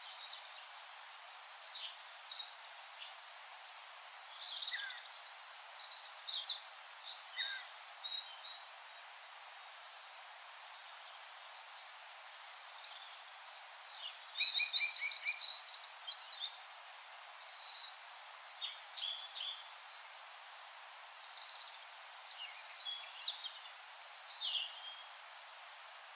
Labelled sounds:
Song Thrush (Turdus philomelos)
- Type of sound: song